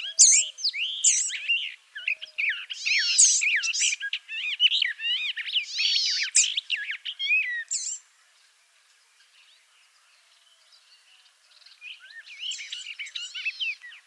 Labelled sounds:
Grey Thrasher (Toxostoma cinereum)